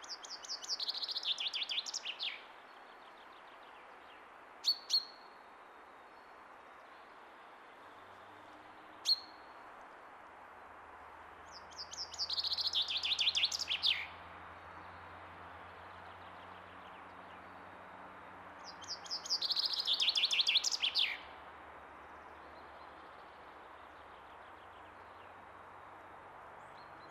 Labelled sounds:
Common Chaffinch (Fringilla coelebs)